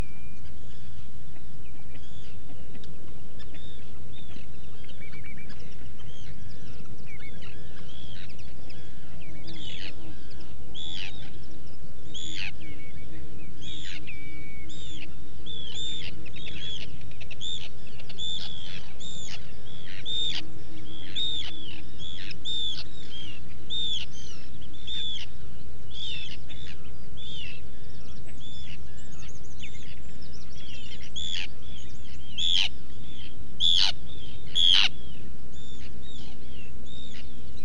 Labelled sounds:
Arctic Tern (Sterna paradisaea)
- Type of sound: flight call
- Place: Carne, Wexford, County Wexford, Ireland
- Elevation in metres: 0
- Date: 2022-07-10 07:30